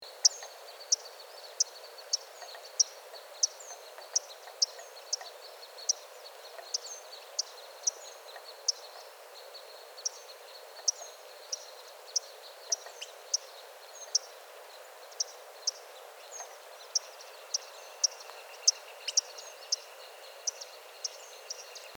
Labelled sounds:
Yellow-eyed Junco (Junco phaeonotus)
- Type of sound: call
- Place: Barfoot Junction, Cochise Co., Arizona, United States
- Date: 2009-05-20 06:10
- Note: alarm calls being given from the top of a tall tree